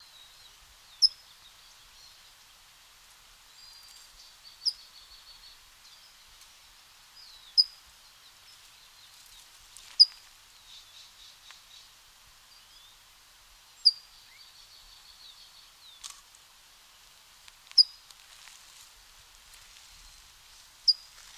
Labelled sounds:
California Towhee (Melozone crissalis)
- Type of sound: call
- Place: San Diego area, CA 0 -, United States
- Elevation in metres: 100
- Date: 2007-02-22 09:30